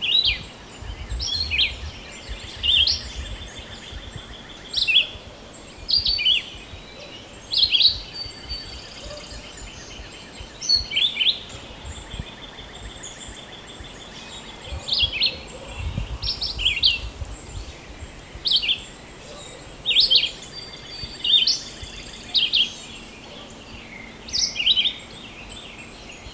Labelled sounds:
Red-eyed Vireo (Vireo olivaceus)
- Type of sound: song